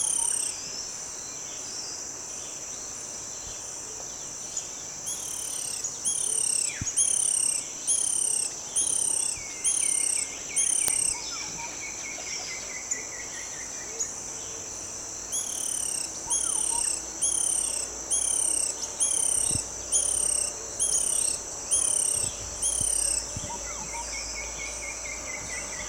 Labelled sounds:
Violet-bellied Hummingbird (Chlorestes julie)
- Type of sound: song